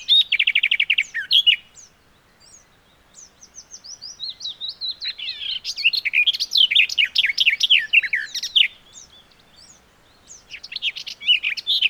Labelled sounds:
Garden Warbler (Sylvia borin)